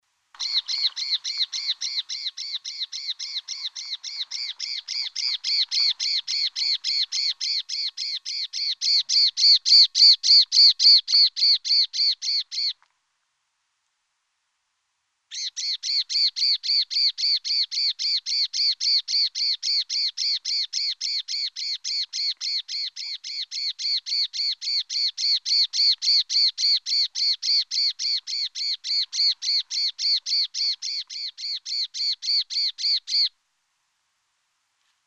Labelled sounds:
Rufous-eared Warbler (Malcorus pectoralis)
- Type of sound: song
- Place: P2250, Tangua, Western Cape, South Africa
- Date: 2017-09-19 07:00